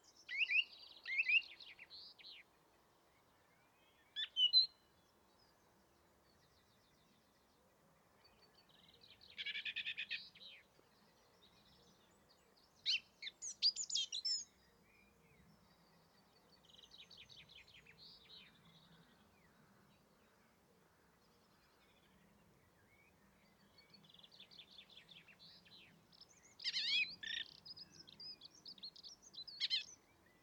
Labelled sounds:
Song Thrush (Turdus philomelos)
- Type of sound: song